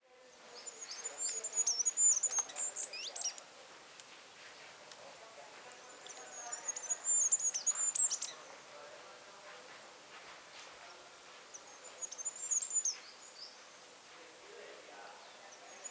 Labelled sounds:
Goldcrest (Regulus regulus)
- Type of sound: song
- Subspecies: regulus
- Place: Sendero Schmid, Segovia, Castilla y León, Spain
- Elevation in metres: 1800
- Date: 2016-08-15 12:00